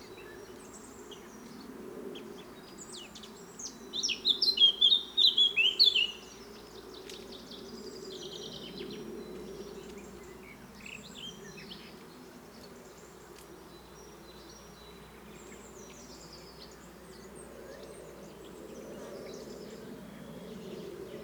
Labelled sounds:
Eurasian Blackcap (Sylvia atricapilla)